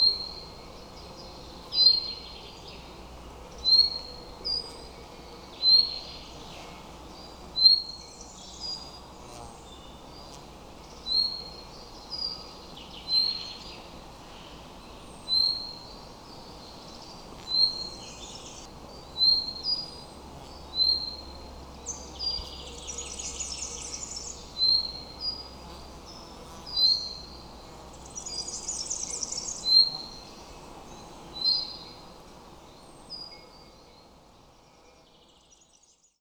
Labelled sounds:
Common Chaffinch (Fringilla coelebs)
- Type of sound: call